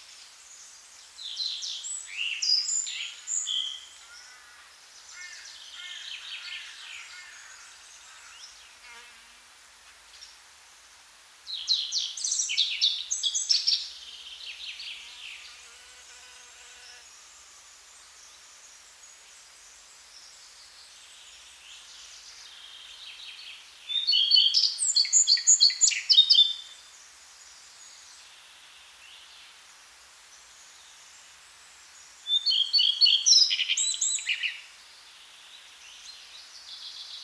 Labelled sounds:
Common Redstart (Phoenicurus phoenicurus)
- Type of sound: song